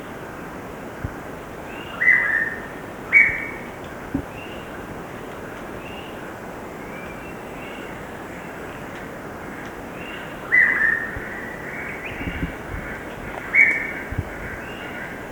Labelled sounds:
Bar-bellied Pitta (Hydrornis elliotii)
- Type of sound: song
- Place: Cát Tiên National Park, Vietnam
- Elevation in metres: 130
- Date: 2000-04-19